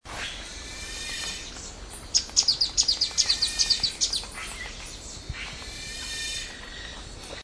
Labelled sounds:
Streak-capped Antwren (Terenura maculata)
- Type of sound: song
- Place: Perequê - Angra dos Reis - RJ, Brazil
- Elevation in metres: 50
- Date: 2005-07-09 10:30